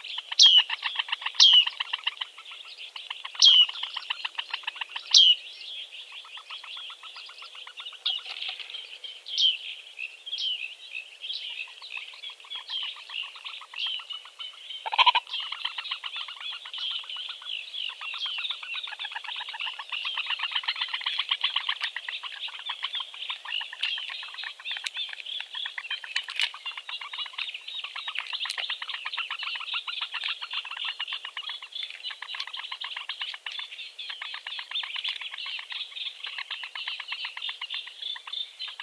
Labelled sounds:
Eurasian Bittern (Botaurus stellaris)
- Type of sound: begging call, call
- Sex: female
- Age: juvenile
- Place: Engures ezers, Latvia
- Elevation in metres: 0
- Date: 2017-05-24 15:10
- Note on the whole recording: Female feeding 2 young of 16-19 days old. Female call at 027. Recorded from webcam Bittern (Lielais dumpis), Lake Engure (N), Latvia